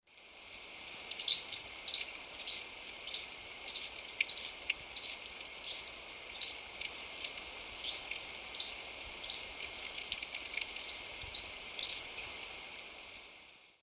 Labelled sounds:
Citrine Warbler (Myiothlypis luteoviridis)
- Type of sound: call
- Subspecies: luteoviridis
- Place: Zamora-Chinchipe: Tapichalaca reserve, Quebrada Honda, Ecuador
- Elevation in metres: 2550